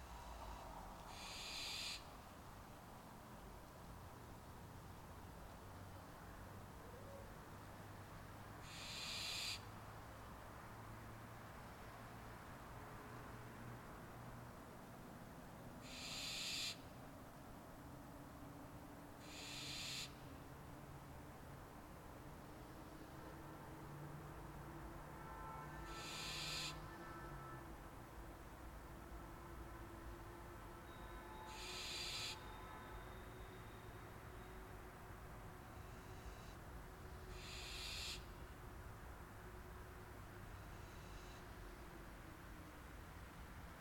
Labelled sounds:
Western Barn Owl (Tyto alba)